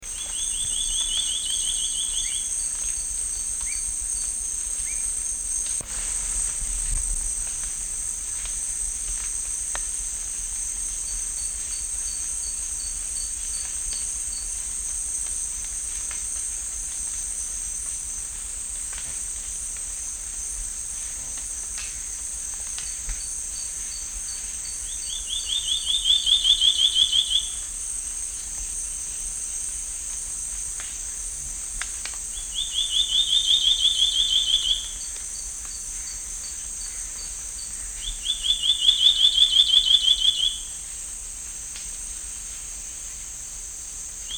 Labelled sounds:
Rose-breasted Chat (Granatellus pelzelni)
- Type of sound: song
- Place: Cristalino Jungle Lodge, MT, Brazil
- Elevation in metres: 240
- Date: 2004-05-03